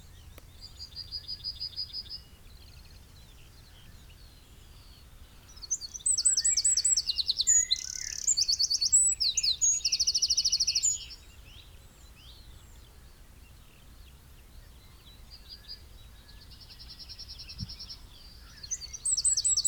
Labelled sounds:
Eurasian Wren (Troglodytes troglodytes)
- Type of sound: song